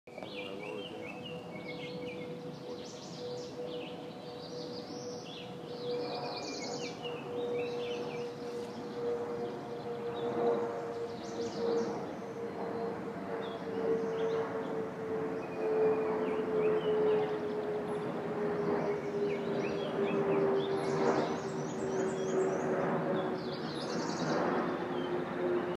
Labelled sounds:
Cerulean Warbler (Setophaga cerulea)
- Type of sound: song
- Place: Prospect Park, Brooklyn, Kings County, New York, United States
- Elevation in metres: 40
- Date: 2017-05-16 09:00